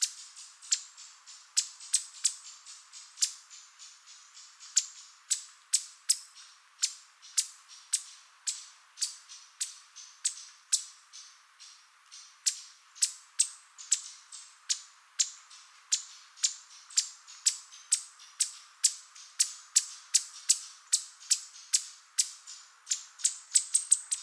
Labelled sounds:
Ovenbird (Seiurus aurocapilla)
- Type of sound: call